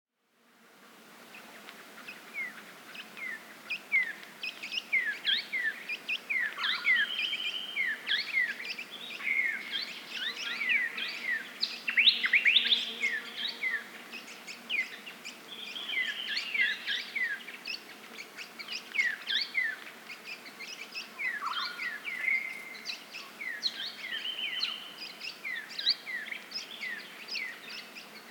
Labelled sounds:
White-plumed Honeyeater (Ptilotula penicillata)
- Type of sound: call, song
- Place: The Pilliga, New South Wales, Australia
- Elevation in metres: 320
- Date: 2020-06-28 13:00